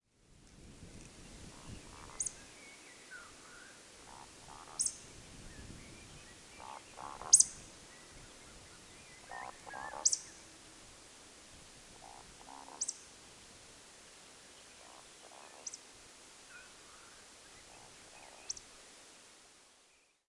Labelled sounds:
Eurasian Woodcock (Scolopax rusticola)
- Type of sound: song
- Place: Kuningaküla, Alutaguse Rural Municipality, Ida-Viru County, Estonia
- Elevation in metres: 40
- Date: 2023-04-30 21:00